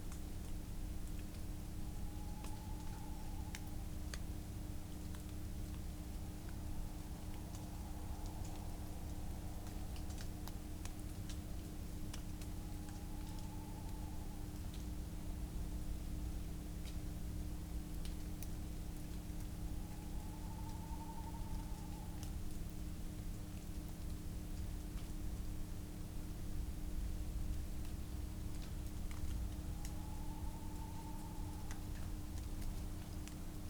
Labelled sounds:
Tawny Owl (Strix aluco)
- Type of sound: call